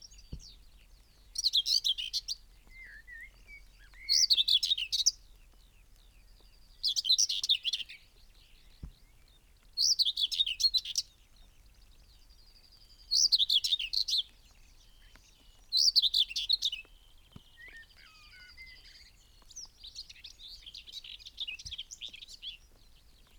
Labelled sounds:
Common Whitethroat (Curruca communis)
- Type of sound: song